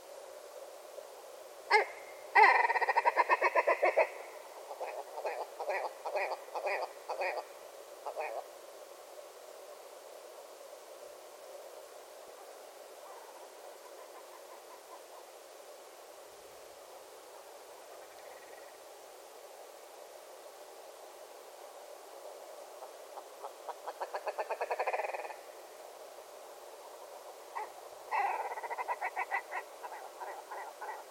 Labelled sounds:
Willow Ptarmigan (Lagopus lagopus)
- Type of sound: call, flight call
- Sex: male
- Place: Straumsbukta SNI, Norway
- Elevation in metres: 10
- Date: 2014-04-07 04:00
- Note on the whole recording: Several birds displaying during the morning hours. All night recording with EM-172 mics in parabola